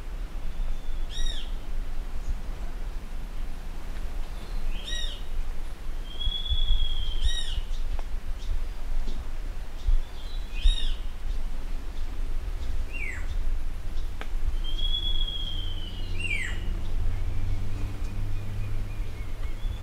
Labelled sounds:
Ocellated Tapaculo (Acropternis orthonyx)
- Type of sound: song